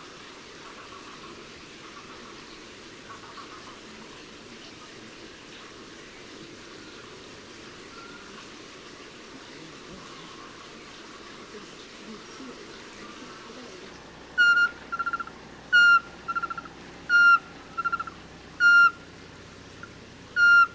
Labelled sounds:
Eurasian Pygmy Owl (Glaucidium passerinum)
- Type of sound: song